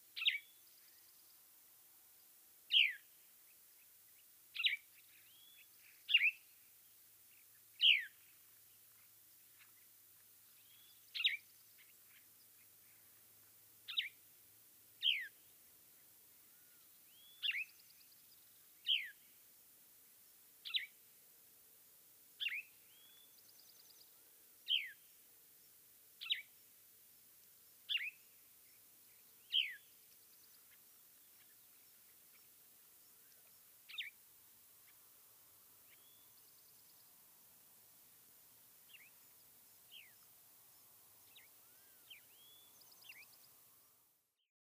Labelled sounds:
Grey Vireo (Vireo vicinior)
- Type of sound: song